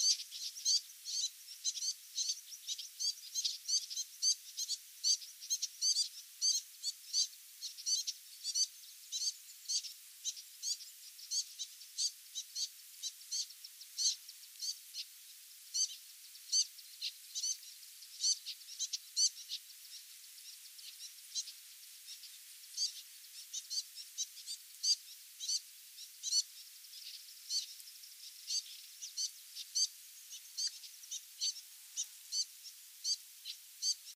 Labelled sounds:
Common Whitethroat (Curruca communis)
- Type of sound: begging call